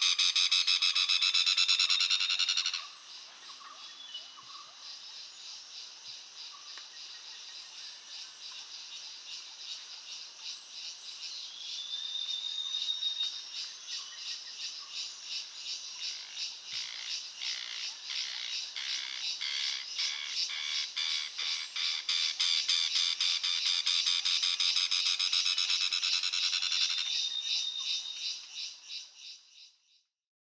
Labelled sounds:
Fire-tufted Barbet (Psilopogon pyrolophus)
- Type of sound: song